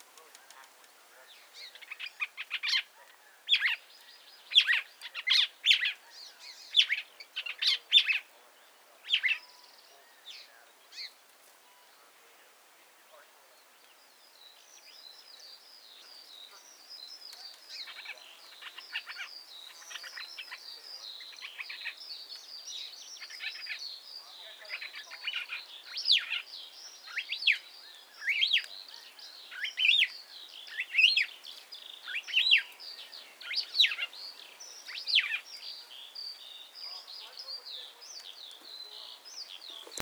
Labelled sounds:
Hawaii Elepaio (Chasiempis sandwichensis)